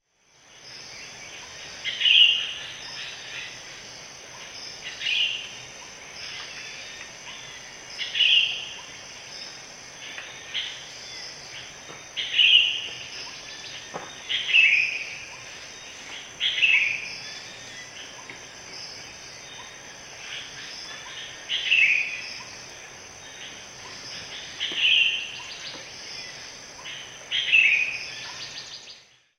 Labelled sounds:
Sooty-headed Bulbul (Pycnonotus aurigaster)
- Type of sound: song
- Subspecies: klossi
- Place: Huai Kha Khaeng Wildlife Sanctuary, Nakhon Sawan, Thailand
- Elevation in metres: 220
- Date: 2014-07-16 08:00